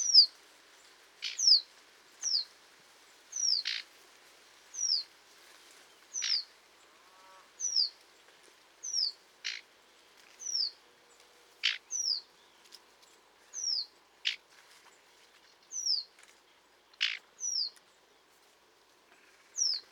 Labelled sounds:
Common Reed Bunting (Emberiza schoeniclus)
- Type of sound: alarm call